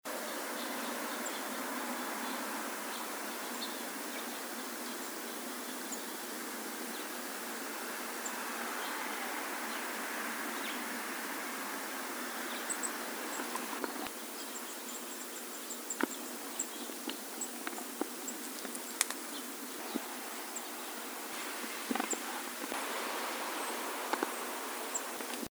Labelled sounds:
Brown Creeper (Certhia americana)
- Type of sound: call
- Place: Glenridge Parkway, Montclair, Essex County, NJ, United States
- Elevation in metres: 50
- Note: Calls of foraging bird. Flight notes at 0:13. Suburban neighborhood